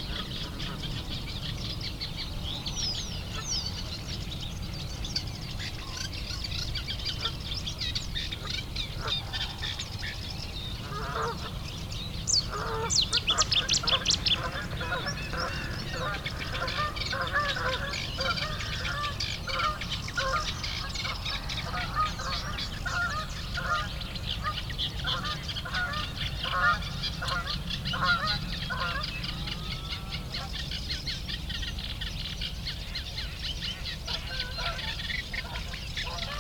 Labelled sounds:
Eurasian Reed Warbler (Acrocephalus scirpaceus)
- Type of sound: song